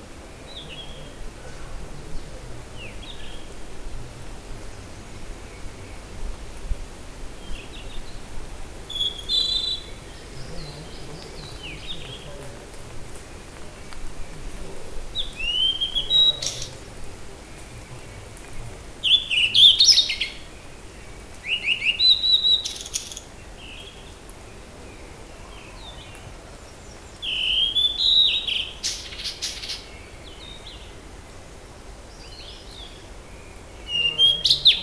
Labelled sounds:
Blue-and-white Flycatcher (Cyanoptila cyanomelana)
- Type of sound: song